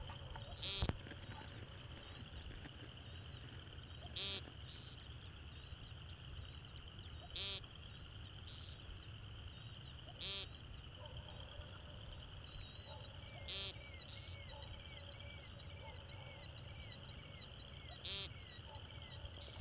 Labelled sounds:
American Woodcock (Scolopax minor)
- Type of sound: "peent", "roding"/wing sounds, call
- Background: Killdeer (Charadrius vociferus)
- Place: 4 (near Benton), Bossier Parish, Louisiana, United States
- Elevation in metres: 70
- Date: 2015-02-08 18:30
- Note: Fol XC217801 Closer yet